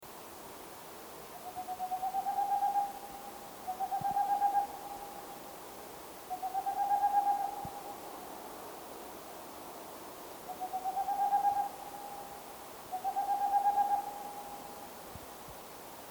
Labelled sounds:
Boreal Owl (Aegolius funereus)
- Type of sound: song
- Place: Drenthe County, Netherlands
- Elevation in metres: 8
- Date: 2009-03-18 20:00
- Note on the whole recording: Exact place withheld, small sensative population